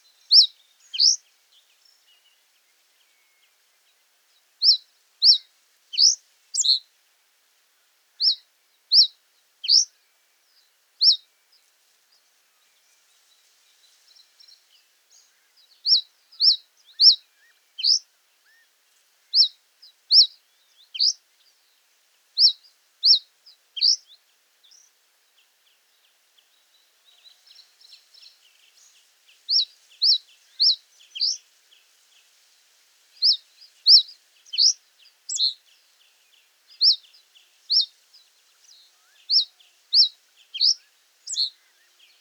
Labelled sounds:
Common Reed Bunting (Emberiza schoeniclus)
- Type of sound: song